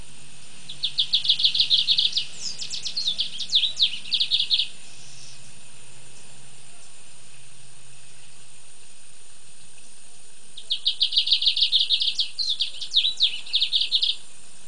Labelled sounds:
Lined Seedeater (Sporophila lineola)
- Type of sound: song
- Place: Salete, Santa Catarina, Brazil
- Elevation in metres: 440
- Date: 2011-02-09 17:04